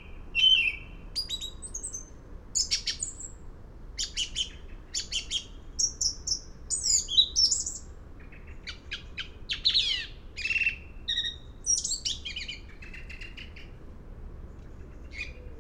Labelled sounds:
Song Thrush (Turdus philomelos)
- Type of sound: song